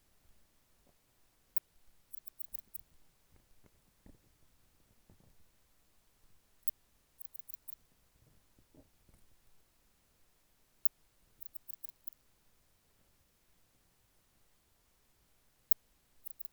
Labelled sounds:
Poecilimon antalyaensis